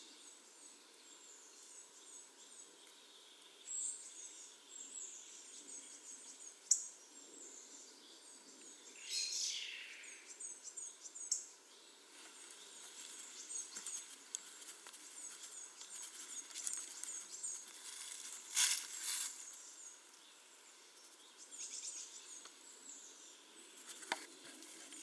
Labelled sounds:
Hawfinch (Coccothraustes coccothraustes)
- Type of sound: call